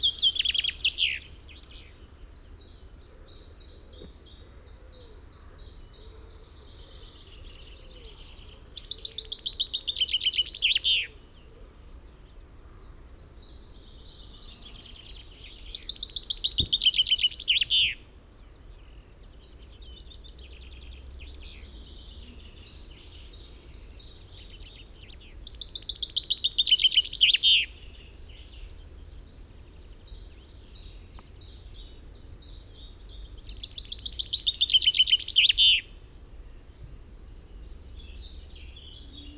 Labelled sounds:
Common Chaffinch (Fringilla coelebs)
- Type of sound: song
- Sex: male
- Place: Ryedale District (near Weaverthorpe), North Yorkshire, England, United Kingdom
- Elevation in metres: 110
- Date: 2013-05-26 08:45
- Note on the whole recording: Chaffinch song... not filtered ... parabolic